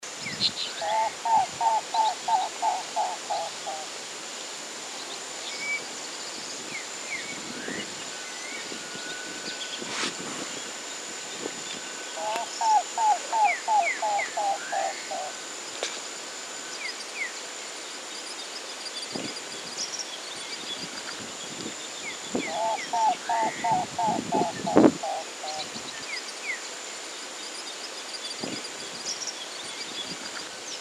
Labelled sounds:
Dark-billed Cuckoo (Coccyzus melacoryphus)
- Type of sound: song
- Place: Lomas de Arena, Santa Cruz, Bolivia
- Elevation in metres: 420
- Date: 1992-01-16 12:10